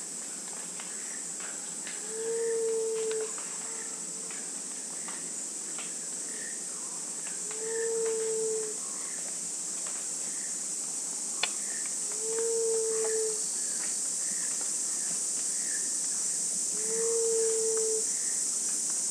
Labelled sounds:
Grey-chested Dove (Leptotila cassinii)
- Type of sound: song